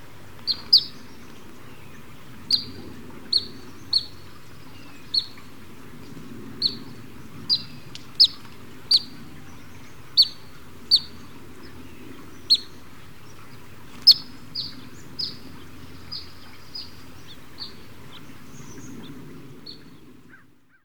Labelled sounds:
Black Phoebe (Sayornis nigricans)
- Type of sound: call